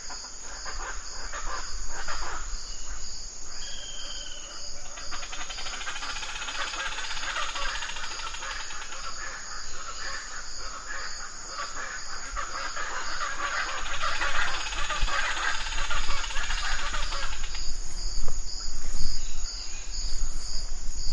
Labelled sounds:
Peruvian Recurvebill (Syndactyla ucayalae)
- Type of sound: song